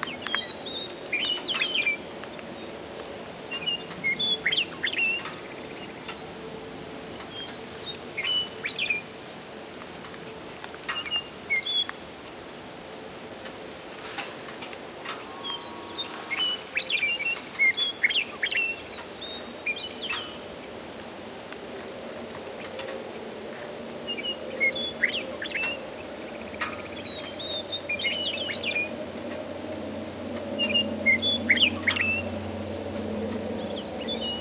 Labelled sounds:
Western Meadowlark (Sturnella neglecta)